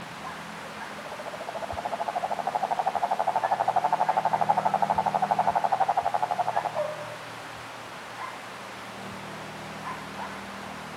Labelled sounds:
Long-tufted Screech Owl (Megascops sanctaecatarinae)
- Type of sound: song
- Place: Sao Francisco de Paula, Rio Grande do Sul, Brazil
- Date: 2005-08-03 21:00
- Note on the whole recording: ID certainty 100%. (Archiv. tape 379 side B track 41 seq. A)